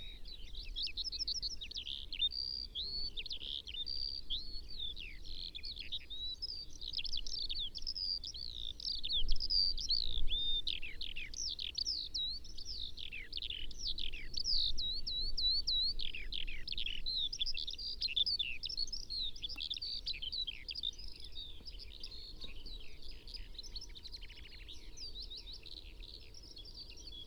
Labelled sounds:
Eurasian Skylark (Alauda arvensis)
- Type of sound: song
- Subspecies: arvensis
- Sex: male
- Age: adult
- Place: Ryedale District (near West Lutton), North Yorkshire, England, United Kingdom
- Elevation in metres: 120
- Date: 2023-06-28 07:55